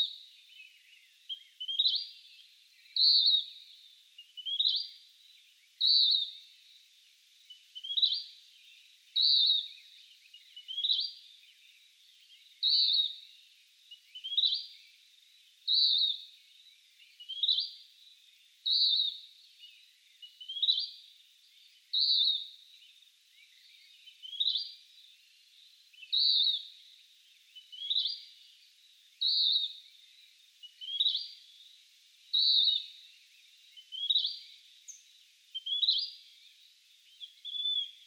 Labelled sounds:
Western Wood Pewee (Contopus sordidulus)
- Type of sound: dawn song